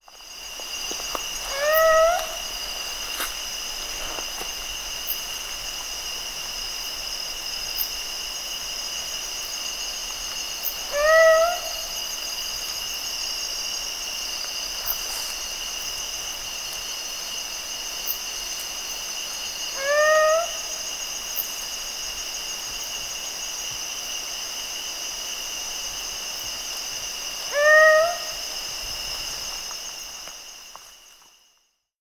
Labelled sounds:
Tawny-browed Owl (Pulsatrix koeniswaldiana)
- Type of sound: alarm call, begging call, call
- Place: Guaraní, Misiónes, Argentina
- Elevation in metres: 360
- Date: 2018-04-29 01:00
- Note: Un individuo vocalizando en cercanías al borde de selva en Biosfera Yabotí. Selva Atlántica Interior